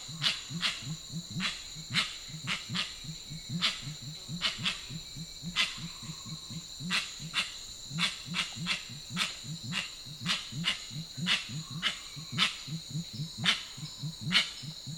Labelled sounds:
Grey-winged Trumpeter (Psophia crepitans)